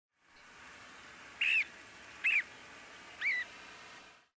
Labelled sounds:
Dunlin (Calidris alpina)
- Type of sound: call
- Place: Parrish Park, Titusville, Brevard County, Florida, United States
- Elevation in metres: 0
- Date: 2014-03-06 12:02
- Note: called a moment before three birds took flight, I saw them take flight with a few dozen more Dunlin, and a couple dozen Ruddy Turnstones with a few Sanderlings and Least Sandpipers on the shore